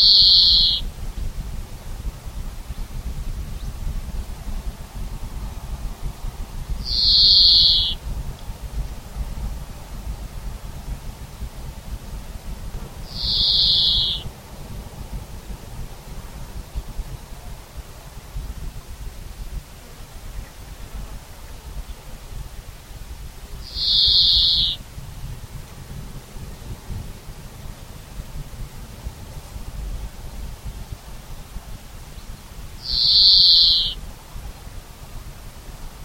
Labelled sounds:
European Greenfinch (Chloris chloris)
- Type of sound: call